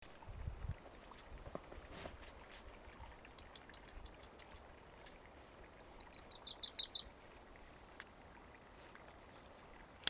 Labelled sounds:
Wilson's Warbler (Cardellina pusilla)
- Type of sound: song
- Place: East Long's Peak Trail, Larimer County, Colorado, United States
- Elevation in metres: 3600
- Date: 2015-06-20 07:30
- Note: Adult male singing along trail in stunted conifers near treeline, about 6 feet above ground. Single song, no background species